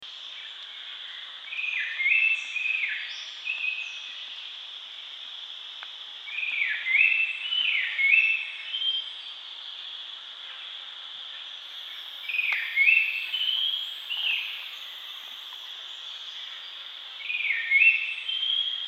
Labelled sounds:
Orange Ground Thrush (Geokichla gurneyi)
- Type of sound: song
- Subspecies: otomitra
- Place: Uluguru Mts. Above Tegetero Mission, Tanzania
- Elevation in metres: 1300
- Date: 2017-10-12 11:23